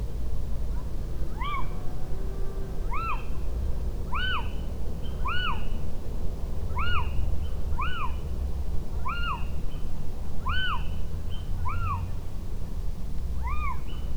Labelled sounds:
Little Owl (Athene noctua)
- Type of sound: call
- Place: Arrondissement du Blanc (near Saint-Michel-en-Brenne), Indre, Centre-Val de Loire, France
- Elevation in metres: 100
- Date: 2023-11-25 22:37